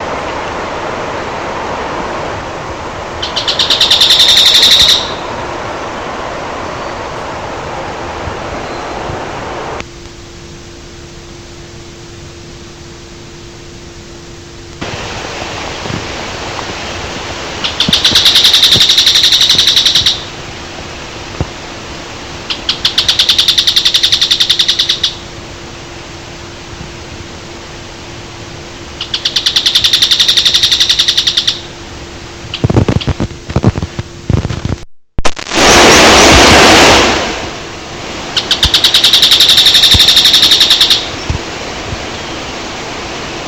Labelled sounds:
Peruvian Treehunter (Thripadectes scrutator)
- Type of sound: Song
- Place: Pillahuata, Manu Road, Peru
- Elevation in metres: 2420
- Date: 2006-11-23 7:45